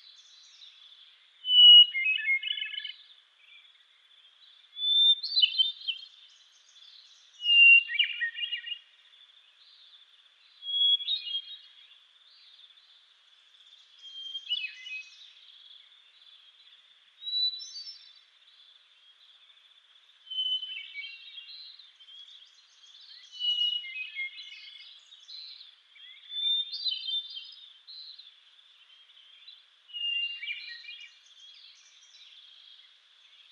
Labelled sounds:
Hermit Thrush (Catharus guttatus)